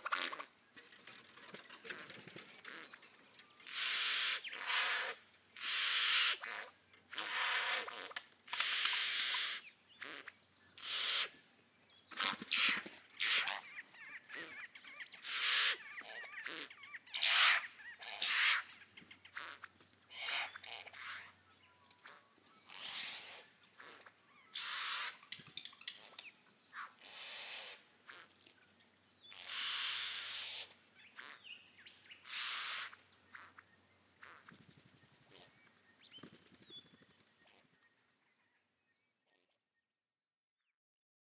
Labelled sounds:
Spotted Bowerbird (Chlamydera maculata)